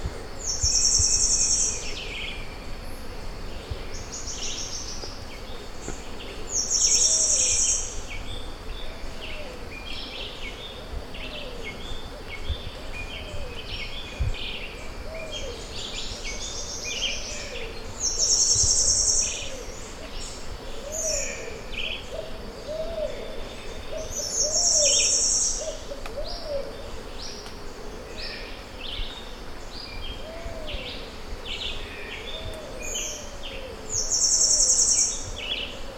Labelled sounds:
Temminck's Seedeater (Sporophila falcirostris)
- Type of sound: song
- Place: Parque Natural Augusto Rushi, São José dos Campos, SP, Brazil
- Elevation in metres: 750
- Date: 2016-12-27 07:30